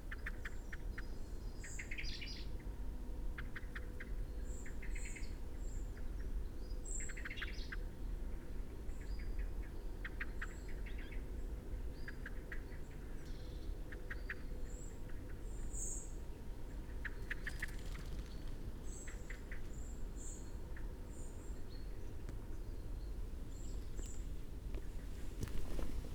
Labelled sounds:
Common Blackbird (Turdus merula)